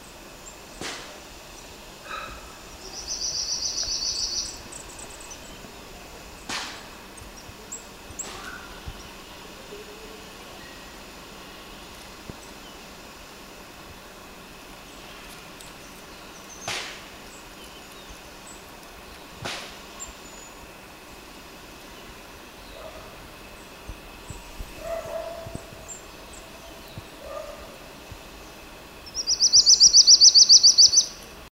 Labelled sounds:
Bar-tailed Treecreeper (Certhia himalayana)
- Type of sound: song